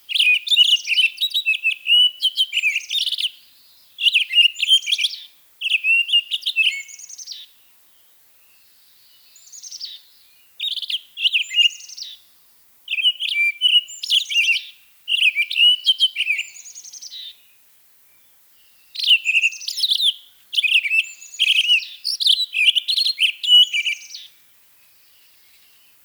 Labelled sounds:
Townsend's Solitaire (Myadestes townsendi)
- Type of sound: dawn song